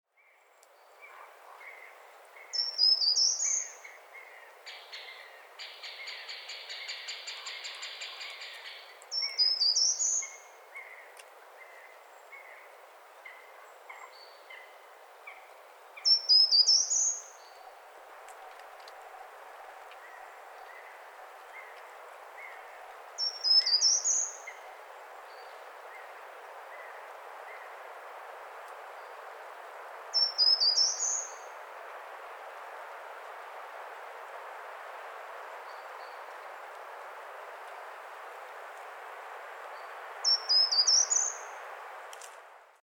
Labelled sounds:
Short-toed Treecreeper (Certhia brachydactyla)
- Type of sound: song
- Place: Gmina Iłowo-Osada (near Iłowo-Osada), Działdowo County, Warmian-Masurian Voivodeship, Poland
- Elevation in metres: 170
- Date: 2016-03-27 12:30